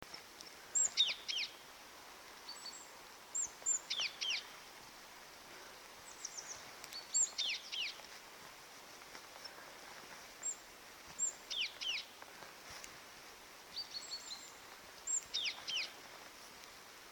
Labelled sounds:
Great Tit (Parus major)
- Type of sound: call
- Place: Ruotila, Kouvola, Kymenlaakso, Finland
- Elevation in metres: 40
- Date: 2014-02-17 12:19